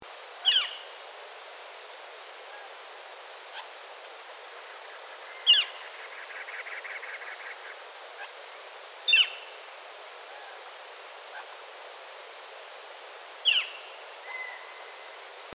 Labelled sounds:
Gilded Flicker (Colaptes chrysoides)
- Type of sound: call
- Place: Saguaro National Park, Western Unit, Pima Co., Arizona, United States
- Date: 2008-02-22 14:30
- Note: 'kleer' call, given from a bird perched on the top of a saguaro